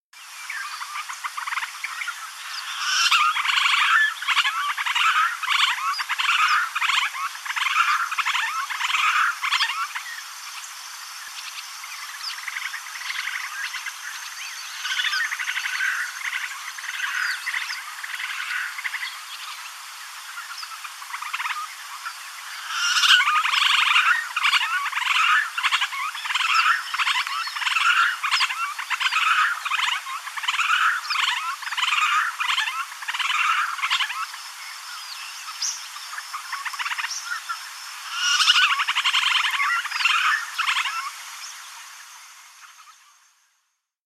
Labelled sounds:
Black Crake (Zapornia flavirostra)
- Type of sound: call
- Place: Ngciyo (near Kenton-on-Sea), Western District, Eastern Cape, South Africa
- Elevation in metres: 0
- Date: 2016-03-10 07:54